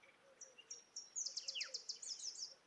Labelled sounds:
Black-bellied Sunbird (Cinnyris nectarinioides)
- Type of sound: song
- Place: Galdessa Camp, Tsavo East, Taita-Taveta County, Kenya
- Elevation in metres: 340
- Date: 2015-10-24 06:30